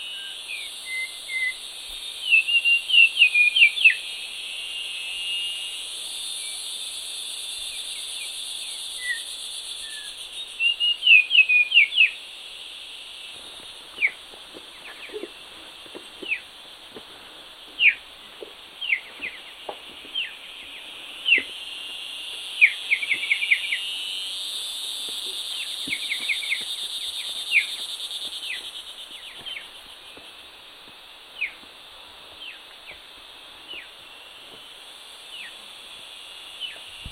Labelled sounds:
Mountain Blackeye (Zosterops emiliae)